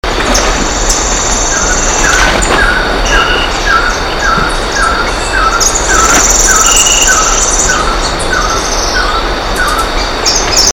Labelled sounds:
Rufous-breasted Wood Quail (Odontophorus speciosus)
- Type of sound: song
- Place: Los Chilchos, Leimebamba, Amazonas, Peru
- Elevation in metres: 1750